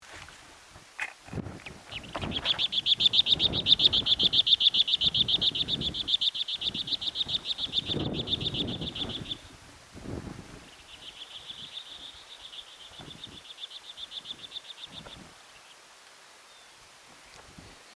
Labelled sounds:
Rufous-banded Miner (Geositta rufipennis)
- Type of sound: song
- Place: Meseta Lago Buenos Aires, Santa Cruz, Argentina
- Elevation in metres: 1400
- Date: 2018-02-22 19:00
- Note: From about 30ft away and flying away, in a small canyon on the edge of the plateau. Same individual as XC415908